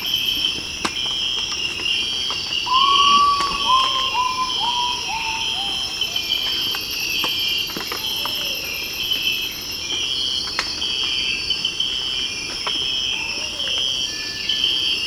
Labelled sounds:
Common Potoo (Nyctibius griseus)
- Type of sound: song